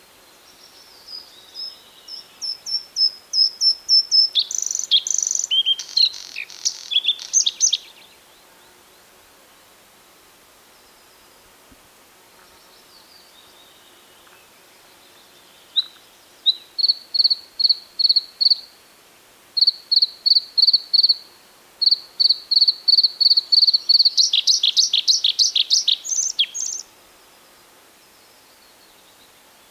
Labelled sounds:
Bluethroat (Luscinia svecica)
- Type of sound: song
- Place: De Zoom - Kalmthoutse Heide (near Kalmthout), Antwerpen, Vlaanderen, Belgium
- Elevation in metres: 20
- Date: 2019-05-01 00:00